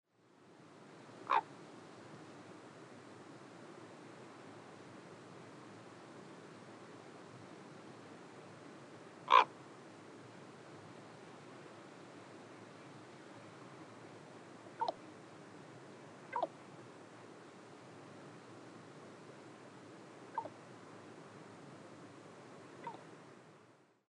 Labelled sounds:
Northern Raven (Corvus corax)
- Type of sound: call
- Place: Björn, Uppland, Sweden
- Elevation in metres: 50
- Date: 2012-09-30